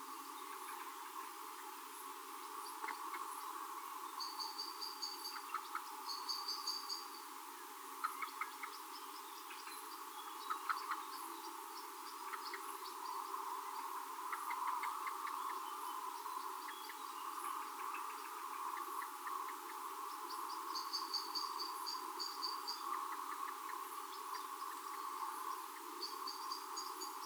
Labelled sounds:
Common Blackbird (Turdus merula)